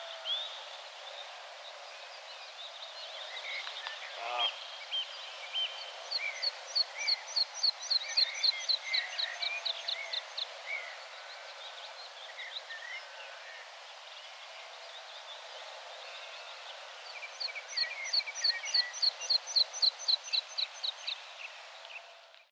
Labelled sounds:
Meadow Pipit (Anthus pratensis)
- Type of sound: song